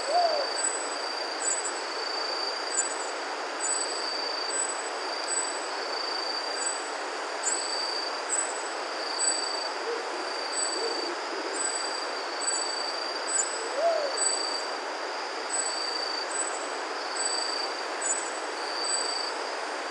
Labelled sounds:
African Wood Owl (Strix woodfordii)
- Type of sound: call